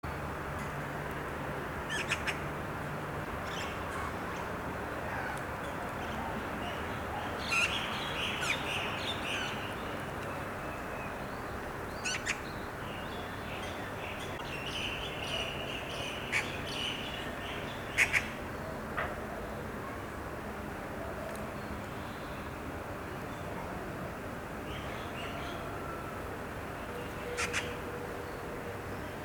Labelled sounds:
Eurasian Magpie (Pica pica)
- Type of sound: call
- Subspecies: bactriana
- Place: Tashkent, Tashkent Province, Uzbekistan
- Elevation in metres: 440
- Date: 2014-05-06 07:00